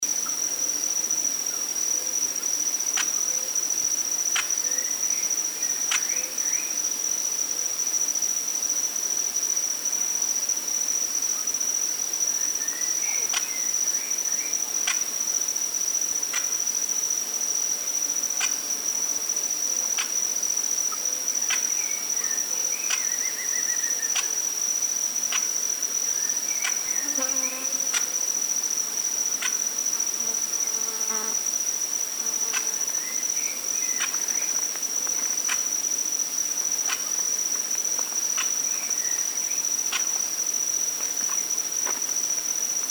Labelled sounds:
Crested Oropendola (Psarocolius decumanus)
- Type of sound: call, song
- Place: Altos, Piaui, Brazil
- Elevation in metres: 220
- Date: 1998-03-08 07:54
- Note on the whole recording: humid forest edge - two birds at top of tree